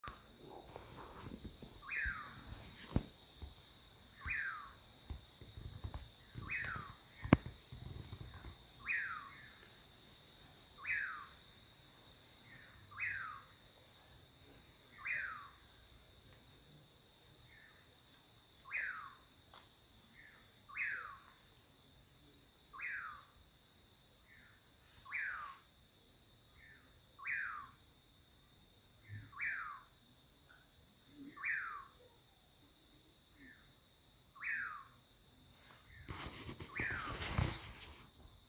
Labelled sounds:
Pauraque (Nyctidromus albicollis)
- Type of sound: song
- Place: Hotel Tinamú Birding Nature Reserve, Colombia
- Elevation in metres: 1000
- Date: 2023-06-23 20:22